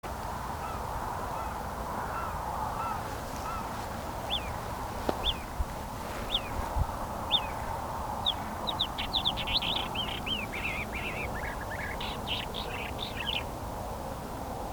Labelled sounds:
Isabelline Wheatear (Oenanthe isabellina)
- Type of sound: song
- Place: Svetloyarskiy rayon, Volgogradskaya oblast', Russian Federation
- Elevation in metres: 10
- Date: 2017-04-12 23:30